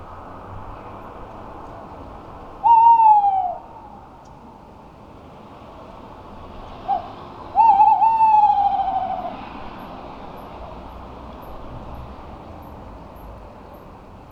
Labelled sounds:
Tawny Owl (Strix aluco)
- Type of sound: song